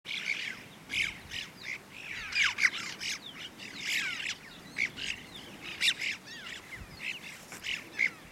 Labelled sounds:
Red-billed Chough (Pyrrhocorax pyrrhocorax)
- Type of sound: flight call
- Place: Ayni, Sughd Province, Tajikistan
- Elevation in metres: 3500
- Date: 2017-08-04 11:30